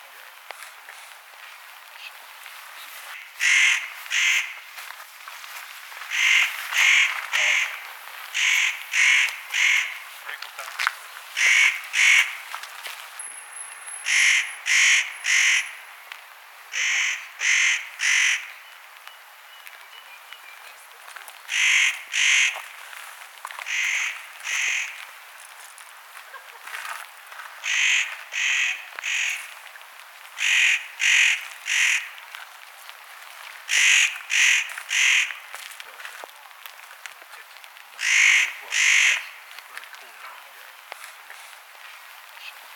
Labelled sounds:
Spotted Nutcracker (Nucifraga caryocatactes)
- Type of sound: call
- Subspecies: macrorhynchos
- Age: adult
- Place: Vodopad Devich'i Kosy (near Almaty), Karasay District, Almaty Province, Kazakhstan
- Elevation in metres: 1900
- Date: 2023-05-22 14:00
- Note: Single individual calling from top of tall tree